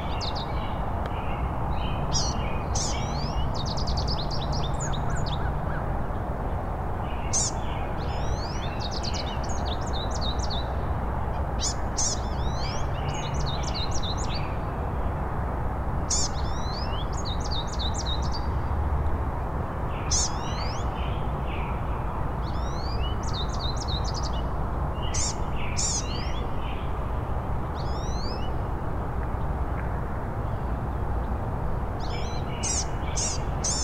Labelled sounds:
Blue-grey Gnatcatcher (Polioptila caerulea)
- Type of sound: call